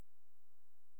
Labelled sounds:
Canariola emarginata
- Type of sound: calling song
- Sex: male
- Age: adult
- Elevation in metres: 1350
- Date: 2017-07-14 00:13
- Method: studio recording